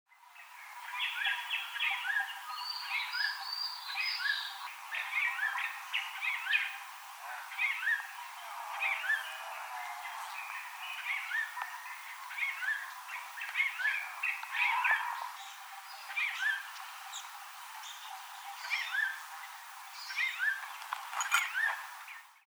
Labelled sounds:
Slender-billed Greenbul (Stelgidillas gracilirostris)
- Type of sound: call
- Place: Nykaweri Forest, Narok County, Kenya
- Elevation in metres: 1780
- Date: 2017-03-24 11:50
- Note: Bird foraging in tangles in canopy at edge of treefall gap. Clearest repetitions at the end of the track after 0:15